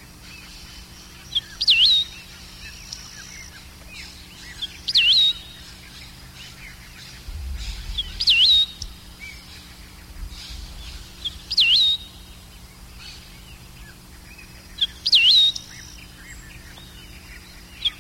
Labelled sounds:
Wedge-tailed Grass Finch (Emberizoides herbicola)
- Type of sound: song